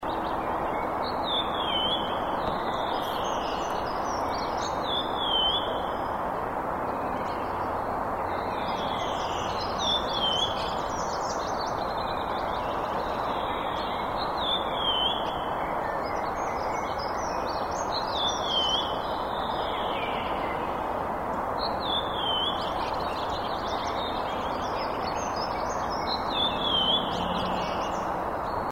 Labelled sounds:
Redwing (Turdus iliacus)
- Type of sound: song
- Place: Helsinki, Helsinki, Uusimaa, Finland
- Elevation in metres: 40
- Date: 2019-05-07 07:00